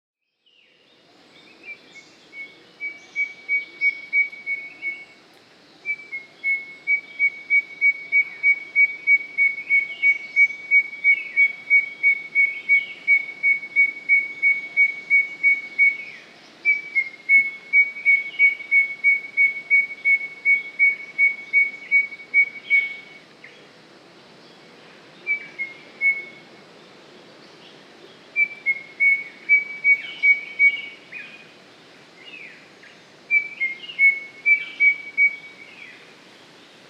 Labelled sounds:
Grey-headed Robin (Heteromyias cinereifrons)
- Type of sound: song
- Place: Tully Falls National Park, Queensland, Australia
- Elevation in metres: 900
- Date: 2020-01-19 08:30